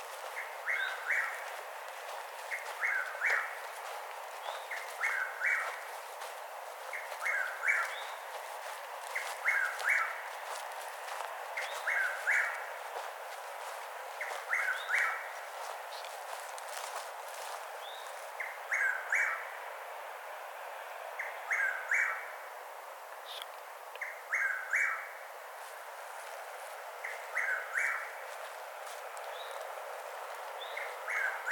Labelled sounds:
Chuck-will's-widow (Antrostomus carolinensis)
- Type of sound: song